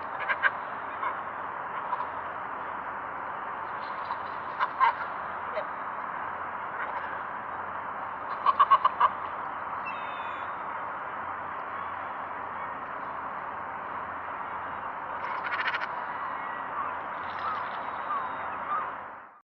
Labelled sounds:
Great Cormorant (Phalacrocorax carbo)
- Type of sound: call